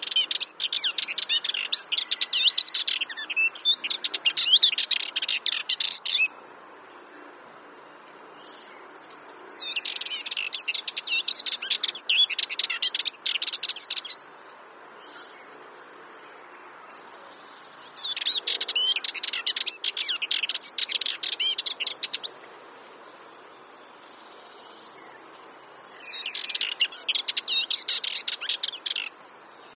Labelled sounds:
Sardinian Warbler (Curruca melanocephala)
- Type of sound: song